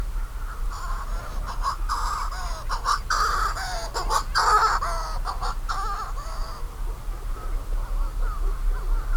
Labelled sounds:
Manx Shearwater (Puffinus puffinus)
- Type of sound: flight call
- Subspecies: puffinus
- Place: Marloes and St. Brides, Pembrokeshire, Wales, United Kingdom
- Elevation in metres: 30
- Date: 2016-05-16 04:08
- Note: Manx shearwater flight calls ... not filtered ... open lavalier mics clipped to sandwich box lid on bag ... background noise ... birds leaving their burrows ... time edited from longer recording